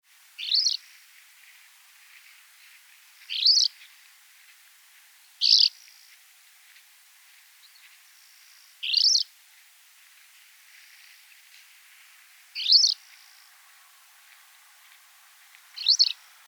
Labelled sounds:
Madagascar Lark (Eremopterix hova)
- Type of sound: song
- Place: Isalo NP, Ihosy, Fianarantsoa Province, Madagascar
- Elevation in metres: 850
- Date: 2019-08-08